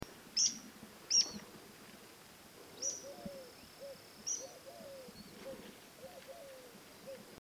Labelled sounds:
Water Pipit (Anthus spinoletta)
- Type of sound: calls of bird in flight
- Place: Muntasar oasis, Oman
- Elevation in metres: 0
- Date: 2010-01-29 09:00
- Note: Bird not clearly seen